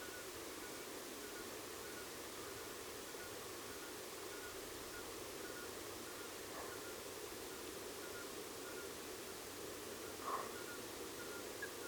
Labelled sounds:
Common Scoter (Melanitta nigra)
- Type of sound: nocturnal flight call